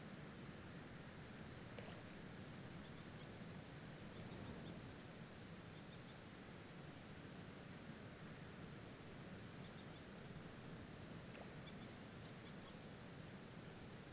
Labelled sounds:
Common Moorhen (Gallinula chloropus)
- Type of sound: nocturnal flight call
- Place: Derrynafinnia, County Cork, Ireland
- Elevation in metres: 0
- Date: 2022-05-21 02:00